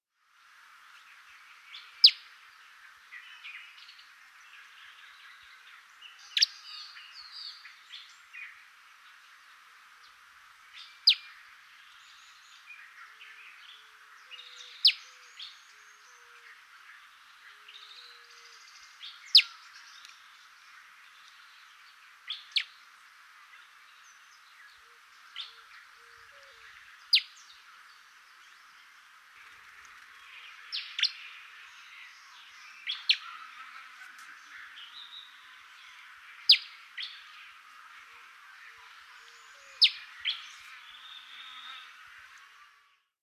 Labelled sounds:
Cinereous Finch (Piezorina cinerea)
- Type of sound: song
- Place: Bosque Pomac, Lambayeque, Peru
- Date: 2007-12-24 09:15
- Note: ID certainty 100%. (Archiv. tape 521 side A track 7 seq. A)